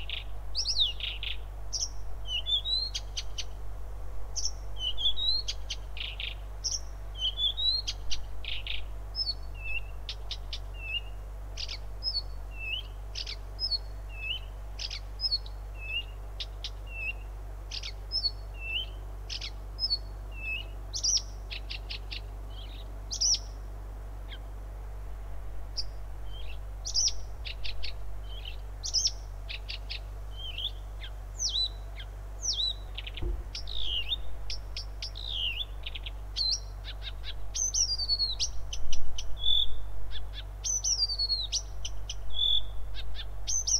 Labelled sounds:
Blyth's Reed Warbler (Acrocephalus dumetorum)